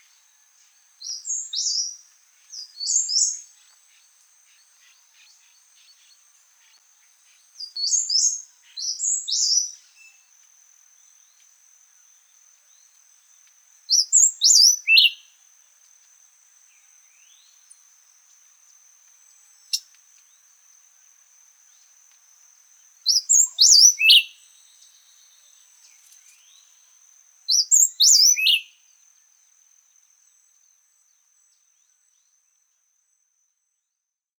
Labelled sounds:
Canebrake Wren (Cantorchilus zeledoni)
- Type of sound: song
- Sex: female, male
- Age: adult
- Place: El Empalme, Changuinola District, Bocas del Toro Province, Panama
- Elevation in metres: 20
- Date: 2023-12-13 09:28